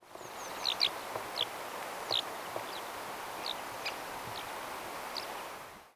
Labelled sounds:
Eurasian Skylark (Alauda arvensis)
- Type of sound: flight call
- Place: Sääre, Torgu vald, Saaremaa, Estonia
- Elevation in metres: 10
- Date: 2023-10-23 09:00